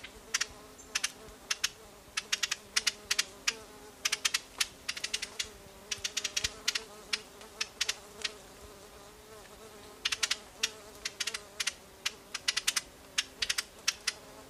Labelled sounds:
Bar-winged Wood Wren (Henicorhina leucoptera)
- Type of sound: alarm call